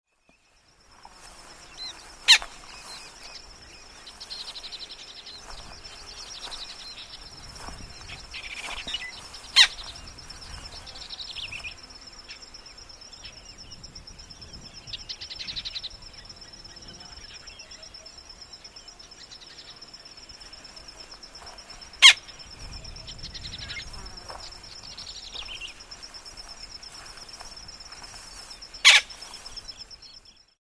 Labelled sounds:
Stresemann's Bushcrow (Zavattariornis stresemanni)
- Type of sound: call
- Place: Soda Plain, Ethiopia
- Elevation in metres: 1500
- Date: 2013-04-22 13:00
- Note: Contact calls at nest